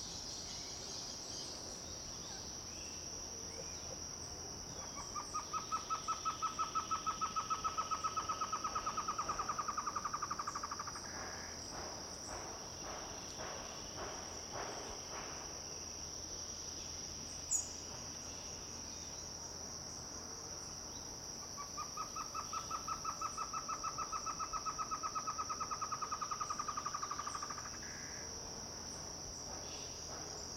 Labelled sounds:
Great Antshrike (Taraba major)
- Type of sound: song